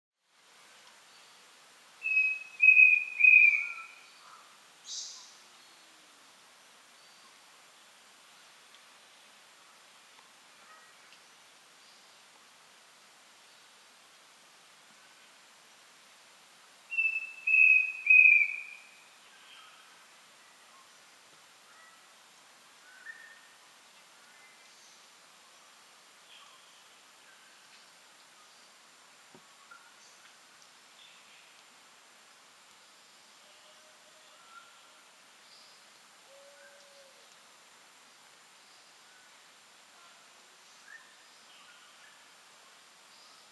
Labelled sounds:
Brush Cuckoo (Cacomantis variolosus)
- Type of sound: song
- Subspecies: addendus
- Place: Kunua, lower Aiope R, Autonomous Region of Bougainville, Papua New Guinea
- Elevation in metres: 100
- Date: 2019-10-14 11:15